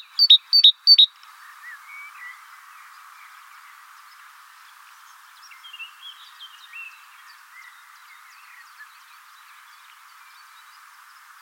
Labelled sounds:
Great Tit (Parus major)
- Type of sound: song